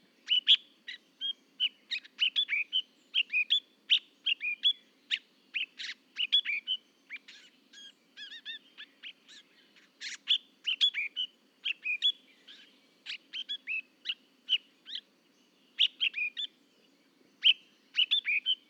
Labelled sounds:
Chestnut Bulbul (Hemixos castanonotus)
- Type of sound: song